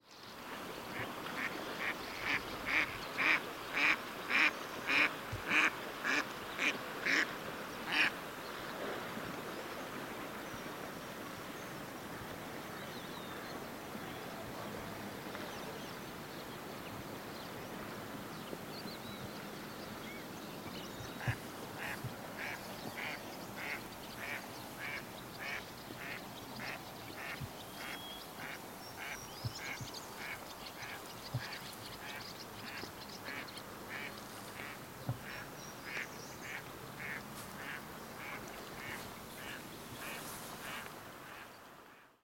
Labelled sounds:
Mallard (Anas platyrhynchos)
- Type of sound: flight call
- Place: Alvega (near Ortiga), Abrantes, Santarém, Portugal
- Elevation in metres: 40
- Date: 2021-02-25 12:30